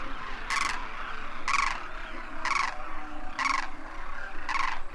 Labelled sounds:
Demoiselle Crane (Grus virgo)
- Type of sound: call
- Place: Khichan, Jodhpur, Rajasthan, India
- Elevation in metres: 220
- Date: 2018-12-31 07:00